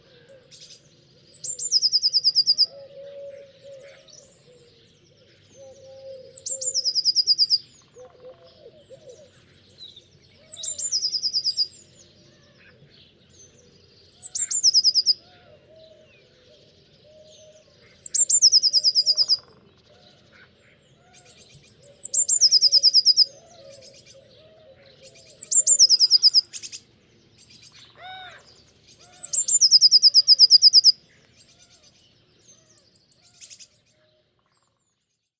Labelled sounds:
Eurasian Blue Tit (Cyanistes caeruleus)
- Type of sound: song
- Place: Chassey, Côte-d'Or, Bourgogne-Franche-Comté, France
- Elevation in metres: 340
- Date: 2020-03-14 10:00